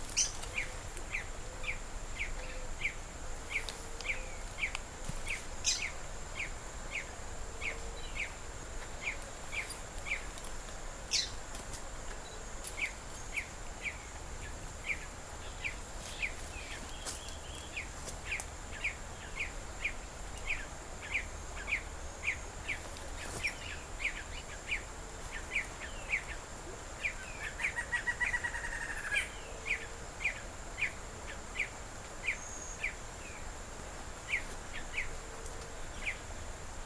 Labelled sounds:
Southern White-fringed Antwren (Formicivora grisea)
- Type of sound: call, duet, song
- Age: adult
- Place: Foz do rio Sucupira, Porto Franco, Maranhão, Brazil
- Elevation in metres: 140
- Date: 2023-07-07 10:05
- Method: in the hand